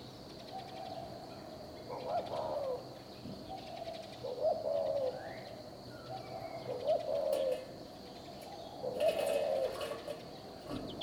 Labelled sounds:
Eurasian Tree Sparrow (Passer montanus)